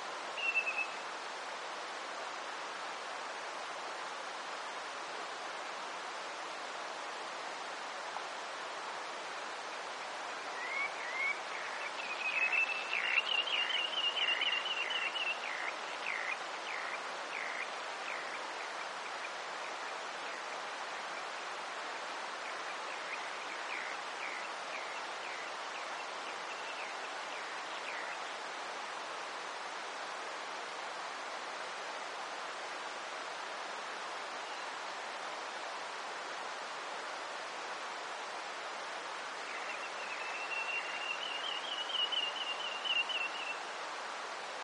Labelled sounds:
Surfbird (Calidris virgata)
- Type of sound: song